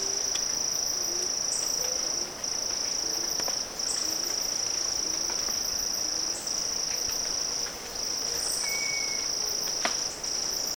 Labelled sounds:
Wattled Broadbill (Sarcophanops steerii)
- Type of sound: call